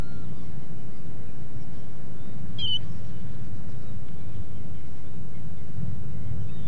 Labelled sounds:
European Golden Plover (Pluvialis apricaria)
- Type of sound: flight call
- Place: Barleycove, County Cork, Ireland
- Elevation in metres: 0
- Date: 2022-11-28 07:00